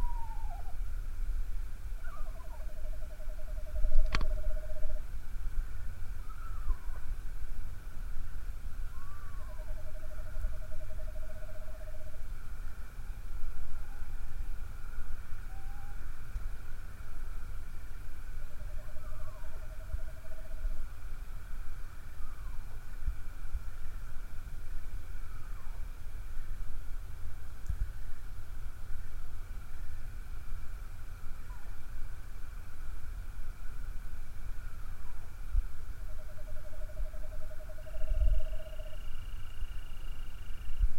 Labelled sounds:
Eastern Screech Owl (Megascops asio)